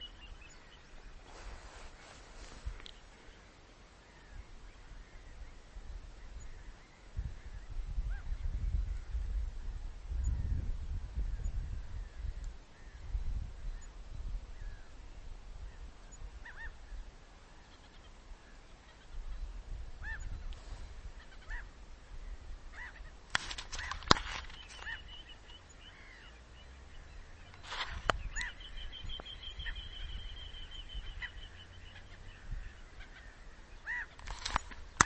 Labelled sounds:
Little Ringed Plover (Charadrius dubius)
- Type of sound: alarm call, flight call
- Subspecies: curonicus
- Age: adult
- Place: Gmina Kęty (near Malec), Powiat oświęcimski, Małopolskie, Poland
- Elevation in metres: 260
- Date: 2021-04-04 12:01
- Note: group of plovers in a pond